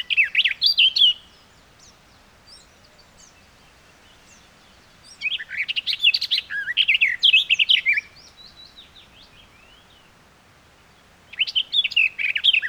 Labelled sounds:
Garden Warbler (Sylvia borin)